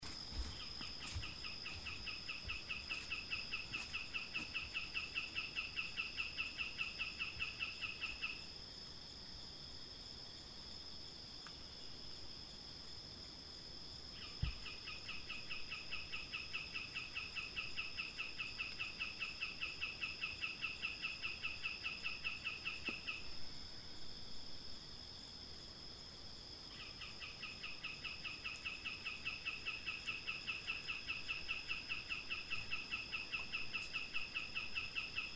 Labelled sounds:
Magdalena Tapaculo (Scytalopus rodriguezi)
- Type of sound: song
- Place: PNN Serranía de los Yariguíes, Colombia
- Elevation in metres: 1900
- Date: 2015-05-20 06:30